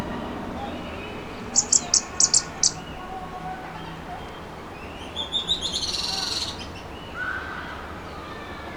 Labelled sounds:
Dark-bellied Cinclodes (Cinclodes patagonicus)
- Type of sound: call, song
- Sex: male
- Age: adult
- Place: Jardín Botánico Nacional, Viña del Mar, Chile
- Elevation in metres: 70
- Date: 2023-01-05 09:00